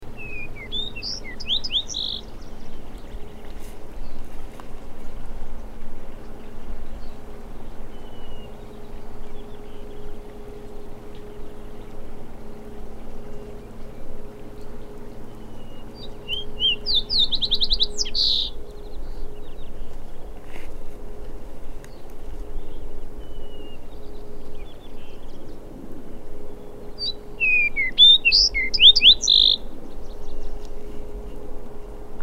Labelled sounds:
Slate-colored Fox Sparrow (Passerella schistacea)
- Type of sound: song
- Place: Hinsdale CR 50, Slumgullion Pass, Hinsdale County, Colorado, United States
- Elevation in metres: 3400
- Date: 2016-06-27 08:00
- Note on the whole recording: Extended cut of bird singing several types from large willow stand just off roadside. Gap of silence spans about 45 seconds